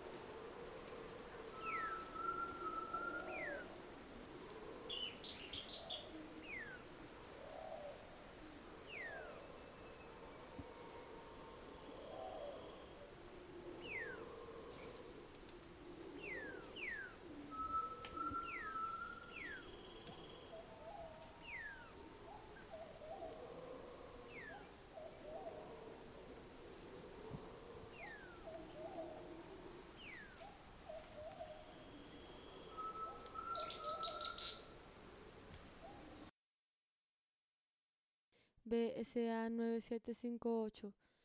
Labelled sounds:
Undulated Tinamou (Crypturellus undulatus)
- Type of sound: song